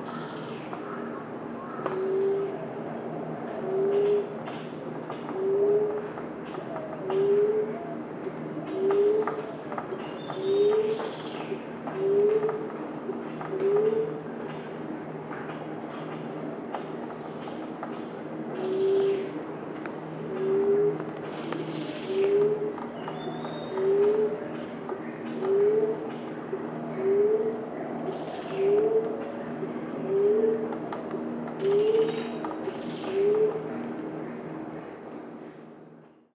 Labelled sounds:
Common Emerald Dove (Chalcophaps indica)
- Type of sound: song